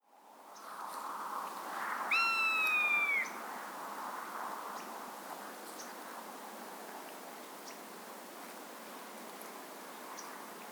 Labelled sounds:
Rough-legged Buzzard (Buteo lagopus)
- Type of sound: call, scream
- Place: Cambria, San Luis Obispo County, California, United States
- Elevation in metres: 40
- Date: 2021-12-12 16:32